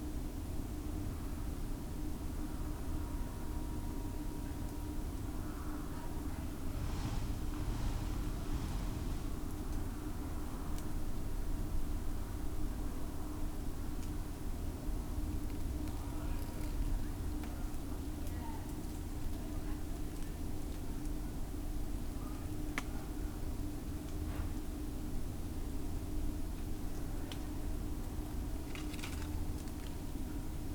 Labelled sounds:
Tawny Owl (Strix aluco)
- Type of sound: call